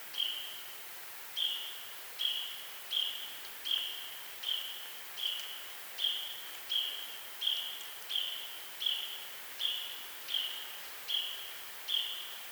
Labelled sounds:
Carolina Wren (Thryothorus ludovicianus)
- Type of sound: call